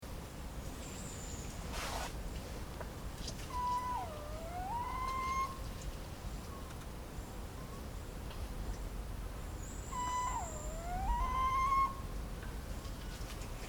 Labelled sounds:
Schneider's Pitta (Hydrornis schneideri)
- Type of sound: call
- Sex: male
- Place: Sumatra, Gunung Kerinci, Indonesia
- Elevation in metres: 1900
- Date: 2017-05-23 12:00